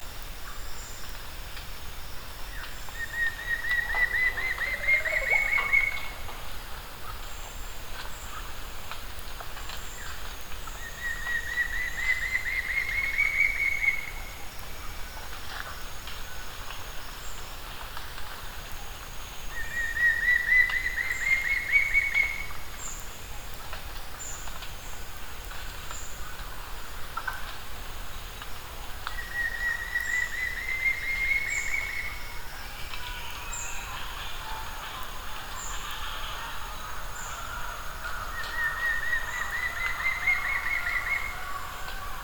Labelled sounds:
Undulated Antshrike (Frederickena unduliger)
- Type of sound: song
- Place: Moises trail, Sao Gabriel da Cachoeira, Amazonas, Brazil
- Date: 2006-07-23 07:00
- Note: ID certainty 100%. (Archiv. tape 393 side B track 17 seq. A)